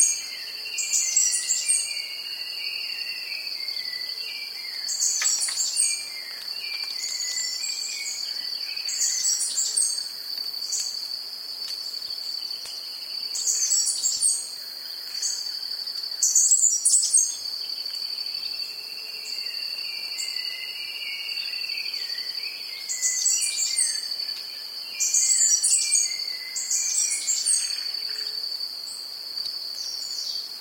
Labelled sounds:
Sooty Grassquit (Asemospiza fuliginosa)